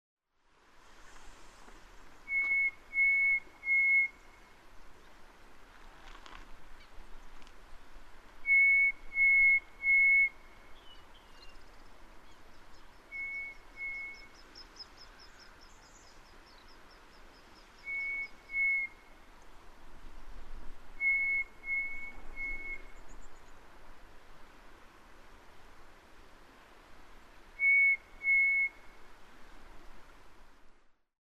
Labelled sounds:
Little Grassbird (Poodytes gramineus)
- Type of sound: song
- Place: Western Treatment Plant, Victoria, Australia
- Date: 2023-10-12 12:00